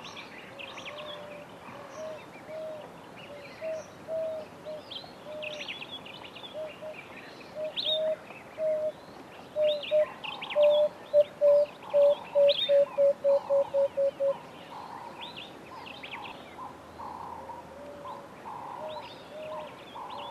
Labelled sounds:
Emerald-spotted Wood Dove (Turtur chalcospilos)
- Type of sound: call